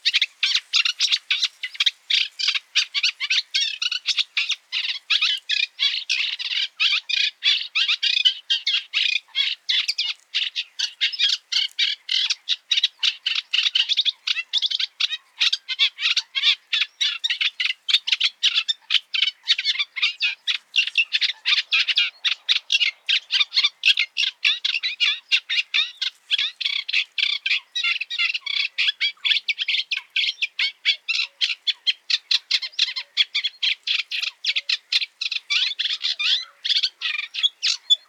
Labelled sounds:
Eurasian Reed Warbler (Acrocephalus scirpaceus)
- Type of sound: song
- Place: Bernissart, Hainaut, Wallonie, Belgium
- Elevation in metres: 20
- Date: 2019-05-07 09:30